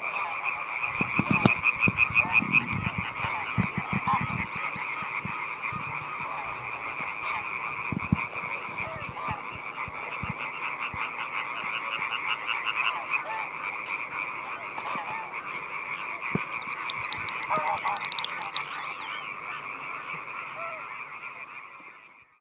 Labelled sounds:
Great Snipe (Gallinago media)
- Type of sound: song